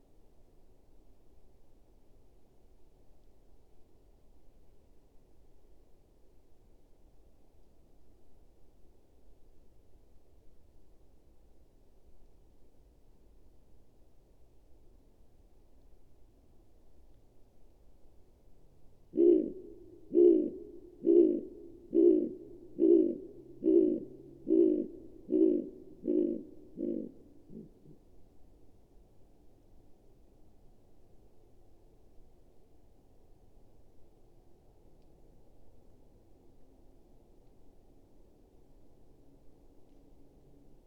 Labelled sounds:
Great Grey Owl (Strix nebulosa)
- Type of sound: song